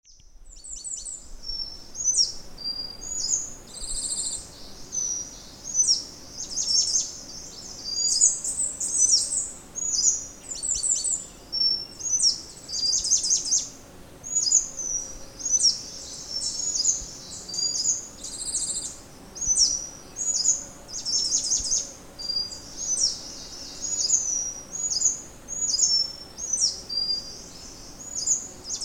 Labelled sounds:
Yellow-bellied Fantail (Chelidorhynx hypoxanthus)
- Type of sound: song
- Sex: male
- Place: Doi Lang, near Upper Army Checkpoint, Thailand
- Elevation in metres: 2000
- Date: 2014-04-15 9:20